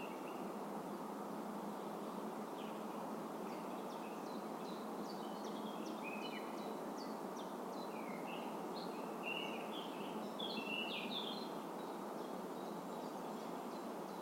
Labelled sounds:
Eurasian Blackcap (Sylvia atricapilla)
- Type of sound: song